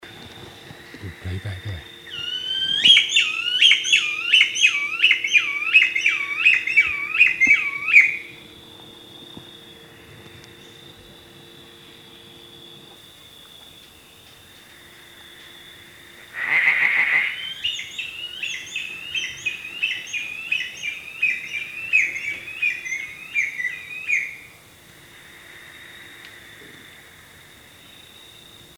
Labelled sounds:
Strong-billed Woodcreeper (Xiphocolaptes promeropirhynchus)
- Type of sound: song
- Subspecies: sanctaemartae
- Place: Magdalena: San Lorenzo ridge, Sierra Nevada de Santa Marta, Colombia
- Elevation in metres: 1950
- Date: 2007-02-01 18:10
- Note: Humid forest. Krabbe (2008) cut 1. Tape reference: A 111-112, 136-137